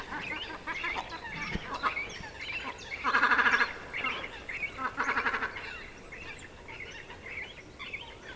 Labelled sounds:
Great Cormorant (Phalacrocorax carbo)
- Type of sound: begging call, call
- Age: adult, nestling
- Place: Arrondissement de Mons (near Hensies), Hainaut, Wallonia, Belgium
- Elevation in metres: 20
- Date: 2021-03-09 11:00
- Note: Begging calls (Quality C) followed by calls of adults near the nests